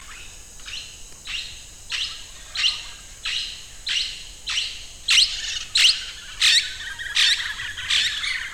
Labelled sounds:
Blue-headed Parrot (Pionus menstruus)
- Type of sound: flight call
- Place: Rio Cristalino Jungle Lodge, Mato Grosso, Brazil
- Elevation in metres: 200
- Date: 2005-07-20 16:00
- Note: ID certainty 100%. (Archiv. tape 371 side B track 40 seq. B)